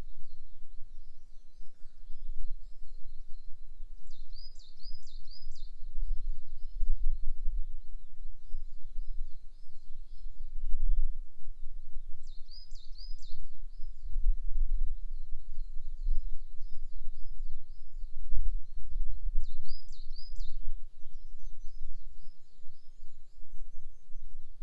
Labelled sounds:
Coal Tit (Periparus ater)
- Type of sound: call